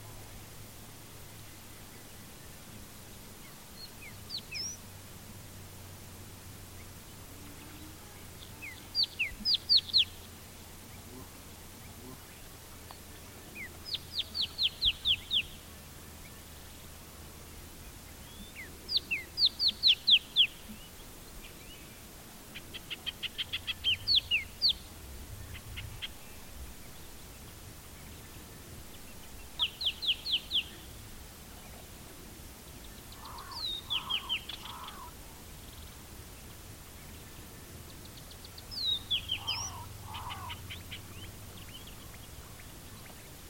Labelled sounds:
Chestnut-vented Warbler (Curruca subcoerulea)
- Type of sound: song
- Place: Grahamstown, Western District, Eastern Cape, South Africa
- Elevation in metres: 550
- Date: 2015-08-15 10:00
- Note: Bird seen flitting around in a small shrub while singing